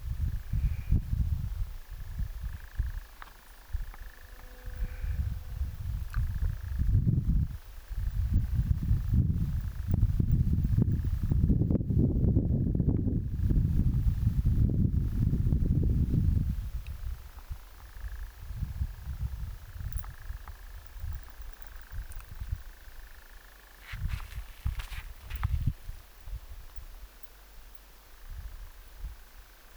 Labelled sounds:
Rufous-cheeked Nightjar (Caprimulgus rufigena)
- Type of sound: call